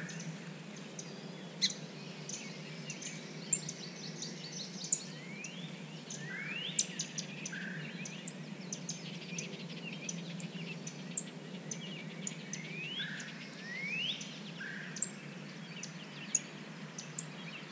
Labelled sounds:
Song Sparrow (Melospiza melodia)